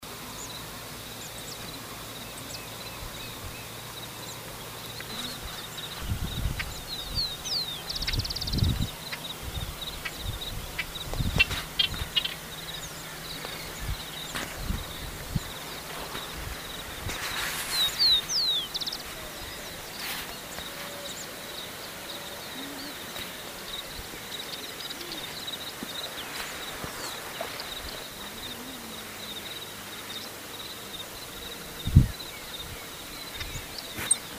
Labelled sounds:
Ticking Doradito (Pseudocolopteryx citreola)
- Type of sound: song
- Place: Pedro Luro-Villarino-Buenos Aires, Argentina
- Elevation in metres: 10
- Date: 2014-12-15 07:00
- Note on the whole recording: Habitat Canal de agua para riego con matorrales de Chilcas